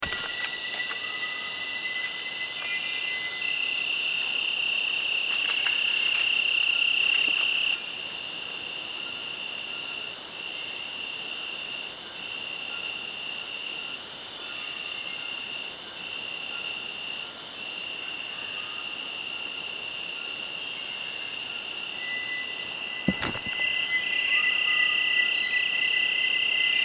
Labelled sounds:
Rusty Tinamou (Crypturellus brevirostris)
- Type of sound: song
- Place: Régina, Inselberg Virginie, French Guiana
- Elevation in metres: 100
- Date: 2011-05-29
- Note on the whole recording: a very poorly known species in French Guiana. This is the first recording for this country